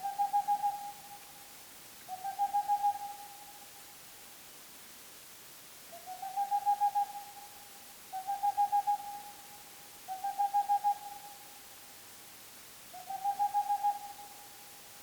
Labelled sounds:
Boreal Owl (Aegolius funereus)